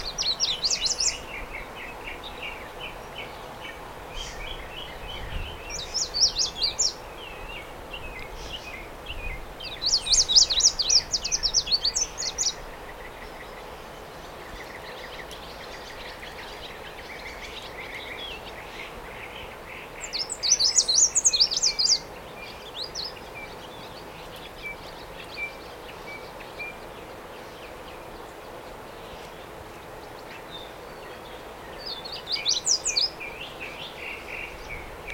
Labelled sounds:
American Yellow Warbler (Setophaga aestiva)
- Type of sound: song
- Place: Peveto Woods, Cameron Parish, Louisiana, United States
- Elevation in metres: 0
- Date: 2016-05-15 12:00